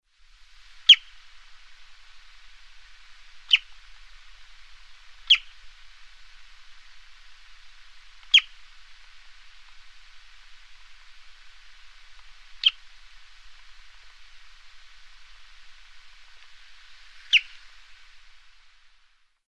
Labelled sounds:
Green-barred Woodpecker (Colaptes melanochloros)
- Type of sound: song
- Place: PN Quebrada del Condorito, Cordoba, Argentina
- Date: 2007-01-06